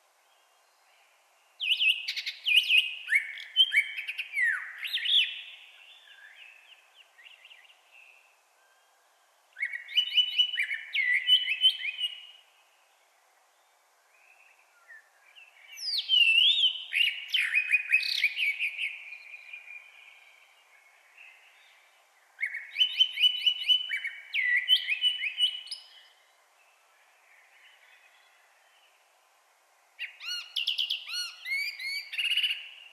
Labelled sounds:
Chinese Blackbird (Turdus mandarinus)